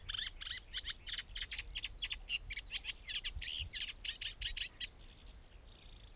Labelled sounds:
Sedge Warbler (Acrocephalus schoenobaenus)
- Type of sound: song
- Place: Gmina Góra (near Radosław), górowski, Dolnośląskie, Poland
- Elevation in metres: 80
- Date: 2020-05-13 16:10